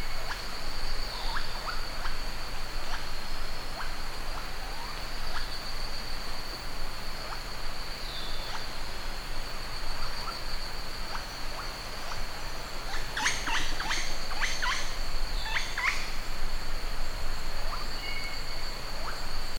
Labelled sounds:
Great Slaty Woodpecker (Mulleripicus pulverulentus)
- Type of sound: call